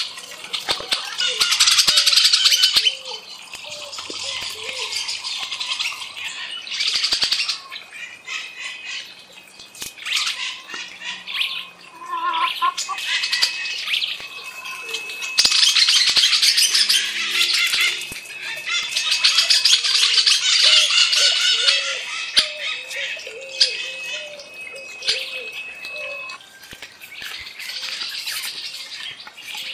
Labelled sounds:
Streaked Flycatcher (Myiodynastes maculatus)